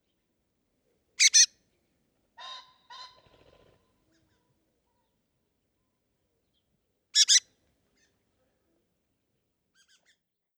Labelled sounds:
Naumann's Thrush (Turdus naumanni)
- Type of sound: call